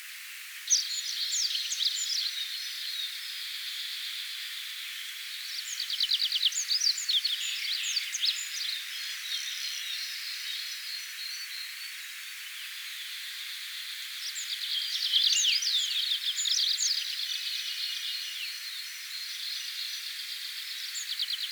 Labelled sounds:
Olive-backed Pipit (Anthus hodgsoni)
- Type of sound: song
- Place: Rechka Mishiha village at Baikal Ringing Station, Tankhoy, Irkutsk, Russian Federation
- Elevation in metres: 461
- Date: 2018-05-30 04:39